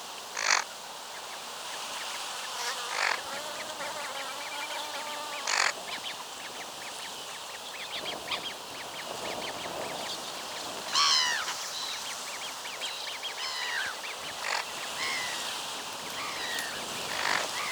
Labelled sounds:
Eurasian Wigeon (Mareca penelope)
- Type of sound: call